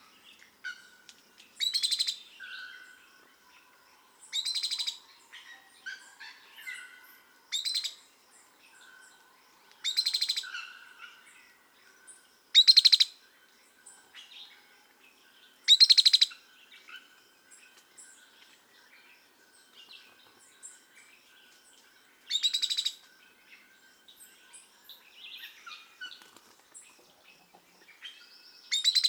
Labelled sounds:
Fork-tailed Tody-Tyrant (Hemitriccus furcatus)
- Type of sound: song